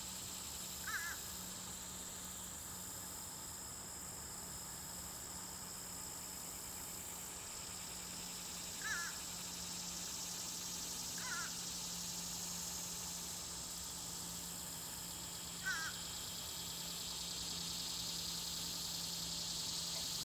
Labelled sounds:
Fish Crow (Corvus ossifragus)
- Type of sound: call
- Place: Augusta, Richmond, Georgia, United States
- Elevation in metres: 40
- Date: 2012-08-31 10:16
- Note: Background noise: insects